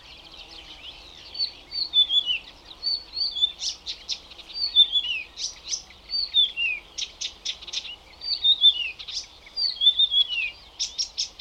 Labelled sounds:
Blyth's Reed Warbler (Acrocephalus dumetorum)
- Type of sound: song